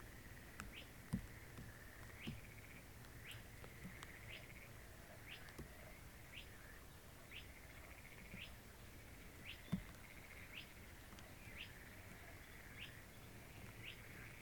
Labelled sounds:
Spotted Crake (Porzana porzana)
- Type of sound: song